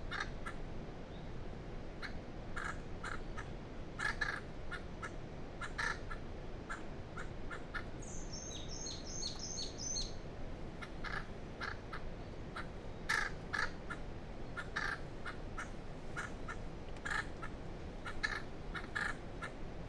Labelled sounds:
Blue-banded Toucanet (Aulacorhynchus coeruleicinctis)
- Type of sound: call